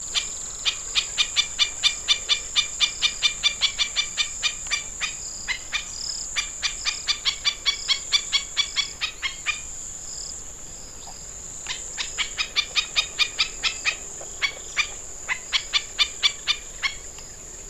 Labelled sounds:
Black-necked Stilt (Himantopus mexicanus)
- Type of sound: call
- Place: Laguna Unare, Anzoategui, Venezuela
- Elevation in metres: 0
- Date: 2002-08-04 07:00
- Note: ID certainty 100%. (Archiv. tape 159 side A track 33 seq. A)